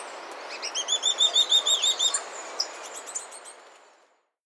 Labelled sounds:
Barred Becard (Pachyramphus versicolor)
- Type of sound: call
- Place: Ukuku Rural Lodge, Juntas, Ibague, Tolima, Colombia @ (4.5585, -75.3275), Colombia
- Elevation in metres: 1900
- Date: 2020-07-16 15:30